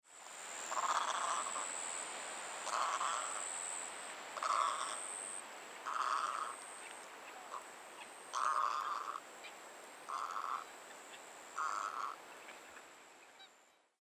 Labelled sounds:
Intermediate Egret (Ardea intermedia)
- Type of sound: alarm call, call
- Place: Mareeba Tropical Savanna and Wetland Reserve, Queensland, Australia
- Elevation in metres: 420
- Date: 2015-08-18 15:00
- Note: Habitat: wetland area